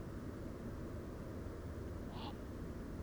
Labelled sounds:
Purple Heron (Ardea purpurea)
- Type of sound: nocturnal flight call
- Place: Saint-Junien, Haute-Vienne, Nouvelle-Aquitaine, France
- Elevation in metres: 220
- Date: 2021-08-29 23:39